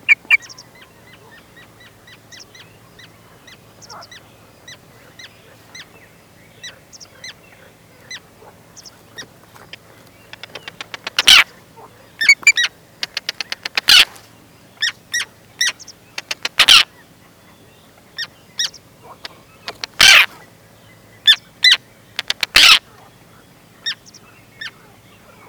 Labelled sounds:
Common Tern (Sterna hirundo)